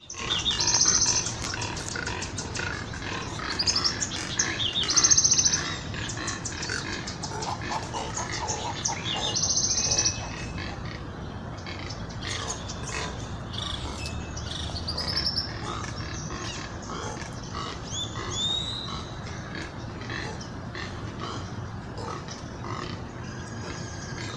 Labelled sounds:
Neotropic Cormorant (Nannopterum brasilianum)
- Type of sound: call
- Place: Costa del Este, near Panama City, Panama
- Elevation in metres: 0
- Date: 2020-04-21 07:50
- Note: An adult Black-crowned Night Heron called at 0:06